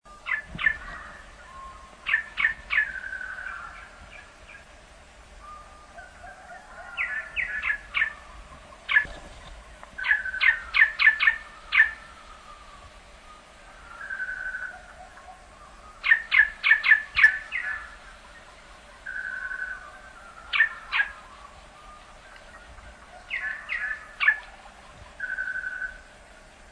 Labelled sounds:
Solitary Cacique (Cacicus solitarius)
- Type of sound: call
- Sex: female, male
- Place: Rivadavia, Salta, Argentina
- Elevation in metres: 200
- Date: 2004-07-12 08:00
- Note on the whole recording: Calls of a group of 3 caciques foraging among spiny terrestrial bromeliads in degraded Chaco woodland. Behind the caciques a group of jays Cyanocorax chrysops. The jays could be copying the cacique calls, or vice-versa